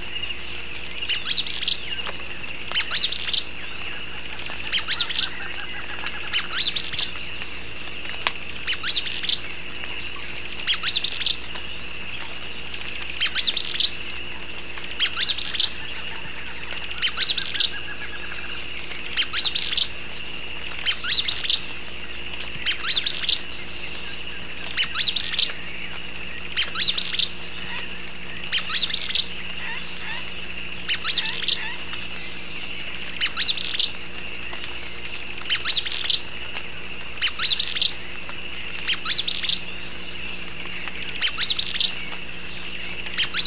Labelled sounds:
Mouse-colored Tyrannulet (Phaeomyias murina)
- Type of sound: song